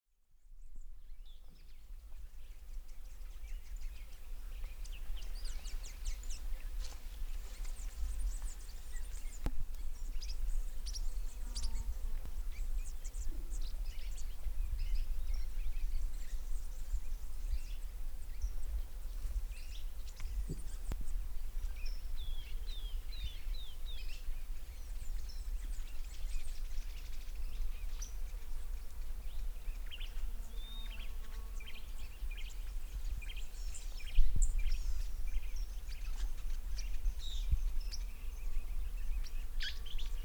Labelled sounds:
Sulphur-throated Finch (Sicalis taczanowskii)
- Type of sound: flight call
- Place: Chaparri Lodge, Lambayeque, Peru
- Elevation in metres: 450
- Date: 2008-10-12 07:45
- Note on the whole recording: flight calls from occasional overhead flocks